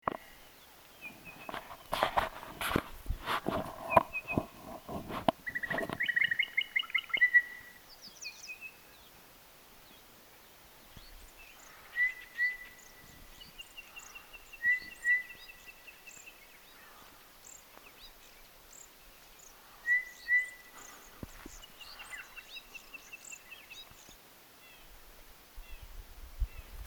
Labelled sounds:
Bokmakierie (Telophorus zeylonus)
- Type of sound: call
- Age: adult
- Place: Elandsberg, Zastron, Free State, South Africa
- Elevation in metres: 1600
- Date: 2023-03-15 08:30